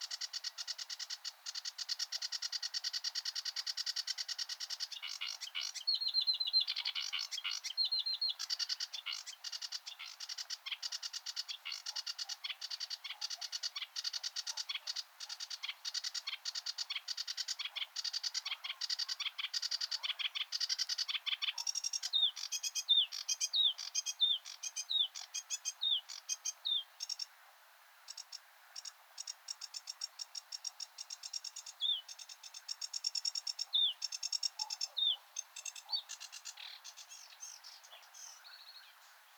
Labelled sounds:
Sedge Warbler (Acrocephalus schoenobaenus)
- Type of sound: song